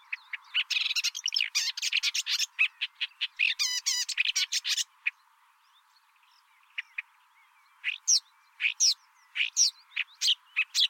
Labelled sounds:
Marsh Warbler (Acrocephalus palustris)
- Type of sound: song